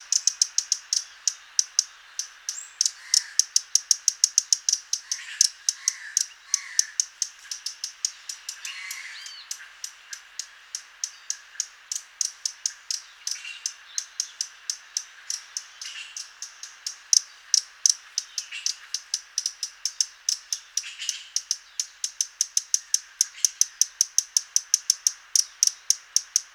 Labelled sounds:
Cinnamon Hummingbird (Amazilia rutila)
- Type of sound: song
- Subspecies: diluta
- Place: San Blas, Nayarit, Mexico
- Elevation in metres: 0
- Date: 2019-02-01 08:00